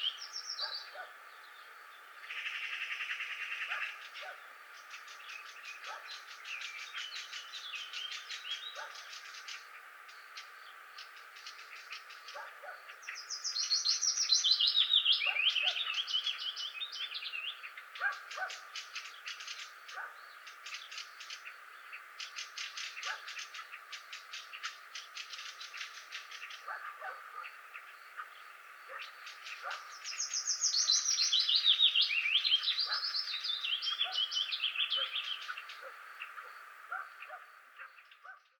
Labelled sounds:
Willow Warbler (Phylloscopus trochilus)
- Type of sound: song